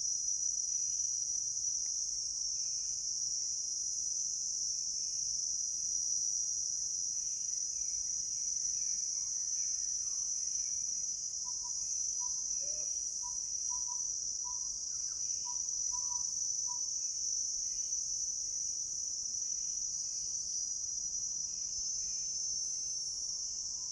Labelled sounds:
Collared Owlet (Taenioptynx brodiei)